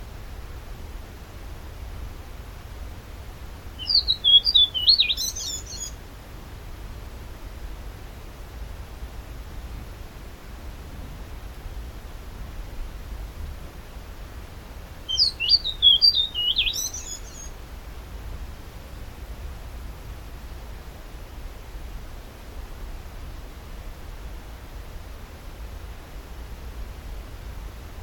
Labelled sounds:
David's Fulvetta (Alcippe davidi)
- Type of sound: song
- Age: adult
- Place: Chongqing, Chongqing Shi, China
- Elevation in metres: 1000
- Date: 2021-05-03 09:00